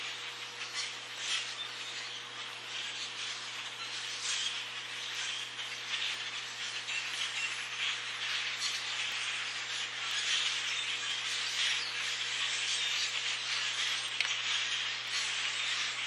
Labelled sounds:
Common Grackle (Quiscalus quiscula)
- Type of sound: call, flight call, song
- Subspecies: versicolor
- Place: My old yard, Croton, New York, United States
- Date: 2010-10-29 16:00